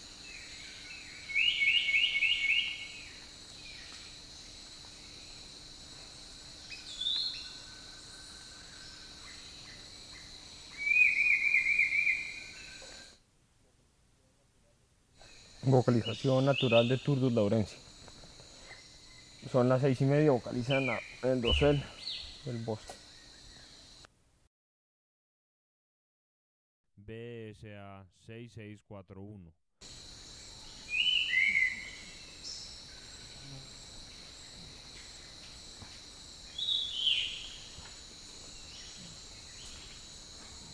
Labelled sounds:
Lawrence's Thrush (Turdus lawrencii)